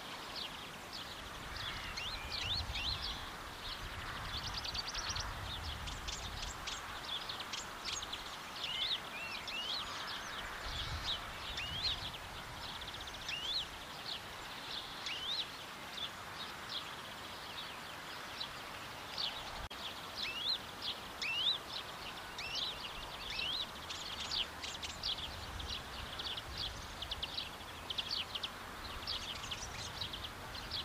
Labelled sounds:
Western Bonelli's Warbler (Phylloscopus bonelli)